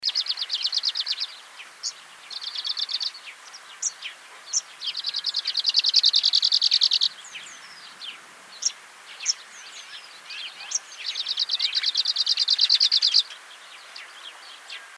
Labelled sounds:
Arctic Warbler (Phylloscopus borealis)
- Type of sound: song
- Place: nr Mongolica Hotel, Songino Khairkhan, Ulaanbaatar, Mongolia
- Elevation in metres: 1200
- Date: 2019-05-23 10:41